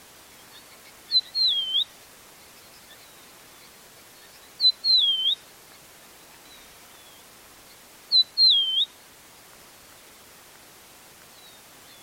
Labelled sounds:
Rufous-naped Lark (Mirafra africana)
- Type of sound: song
- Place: Somerset East, Western District, Eastern Cape, South Africa
- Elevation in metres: 650
- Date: 2018-10-08 07:00